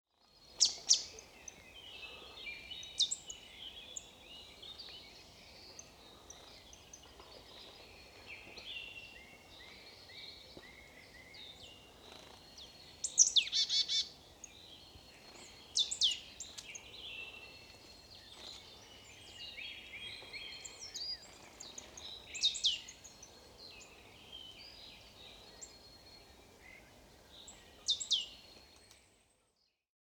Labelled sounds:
Marsh Tit (Poecile palustris)
- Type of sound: call
- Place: Niepołomice Forest, Wieliczka County, Lesser Poland Voivodeship, Poland
- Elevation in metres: 200
- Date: 2024-03-31 19:20
- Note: High-pass filtered. mixpre3 + pro mini parabolic (aom5024)